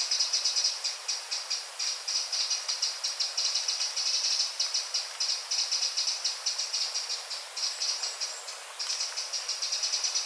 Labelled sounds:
Eurasian Wren (Troglodytes troglodytes)
- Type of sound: alarm call